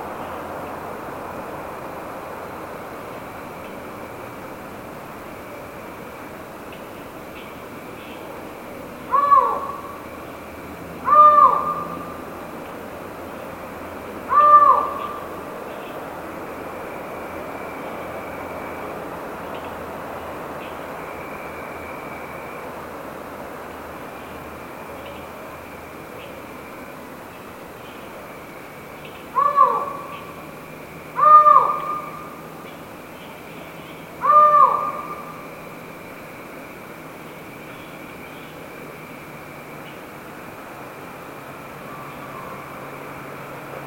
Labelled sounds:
Collared Forest Falcon (Micrastur semitorquatus)
- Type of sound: call